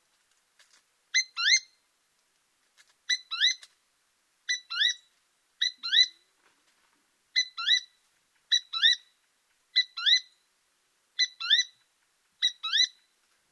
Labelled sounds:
Rufous Spinetail (Synallaxis unirufa)